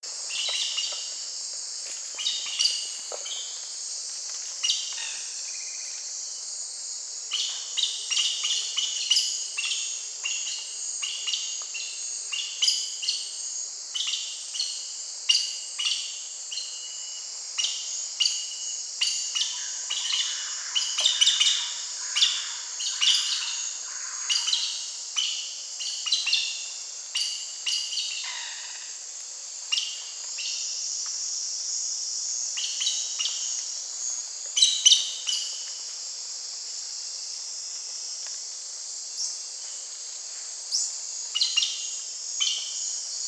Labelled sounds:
Many-banded Aracari (Pteroglossus pluricinctus)
- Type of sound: call
- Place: Sani Lodge, Sucumbíos, Ecuador
- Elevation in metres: 240
- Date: 2019-05-23 07:30